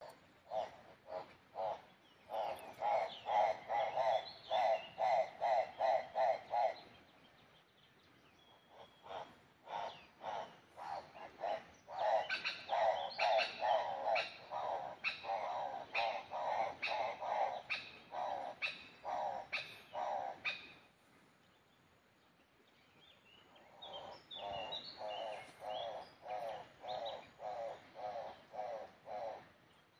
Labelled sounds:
Hartlaub's Turaco (Tauraco hartlaubi)
- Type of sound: call, song
- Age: adult
- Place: Arusha Np near fig tree point, Tanzania
- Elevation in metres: 4400
- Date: 2023-02-13 17:03
- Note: two call types from a group of 7 birds on treetops